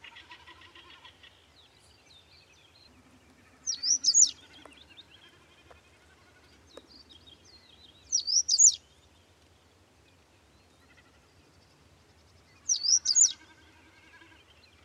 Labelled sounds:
Citrine Wagtail (Motacilla citreola)
- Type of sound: song